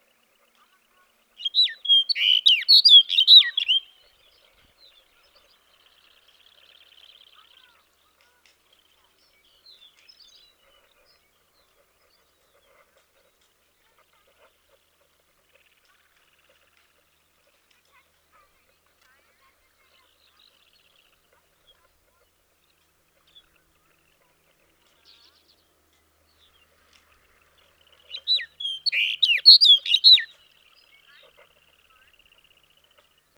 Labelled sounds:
Snow Bunting (Plectrophenax nivalis)
- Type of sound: song